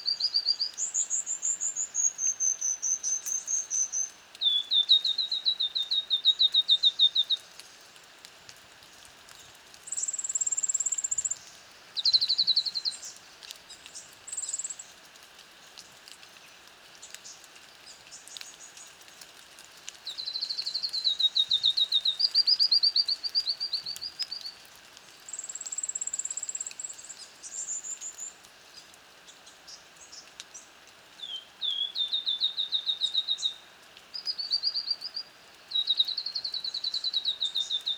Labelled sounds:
Scrubtit (Acanthornis magna)
- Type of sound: call